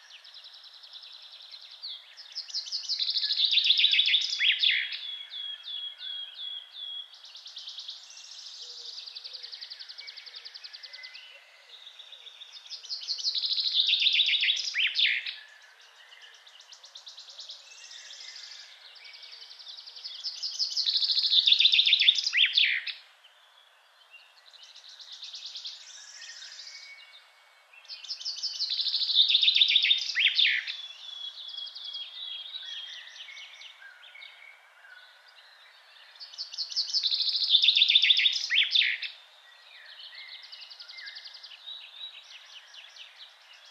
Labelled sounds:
Common Chaffinch (Fringilla coelebs)
- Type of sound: song